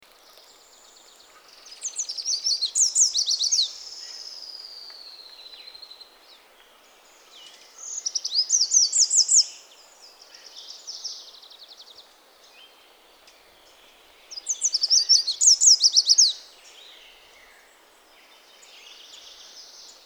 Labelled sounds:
Red Warbler (Cardellina rubra)
- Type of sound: song
- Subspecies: melanauris
- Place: Reserva de la Chara Pinta (Tufted Jay Preserve), Sinaloa, Mexico
- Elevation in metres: 2200
- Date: 2015-04-14 11:11
- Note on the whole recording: Probably the same individual as XC352154